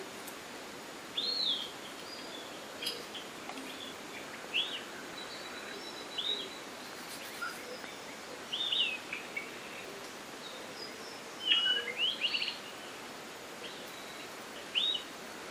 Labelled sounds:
Long-tailed Tyrant (Colonia colonus)
- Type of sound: call, song
- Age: adult
- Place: Taquaral de Goiás, Taquaral de Goiás, Goiás, Brazil
- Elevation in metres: 750
- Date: 2022-06-26 8:13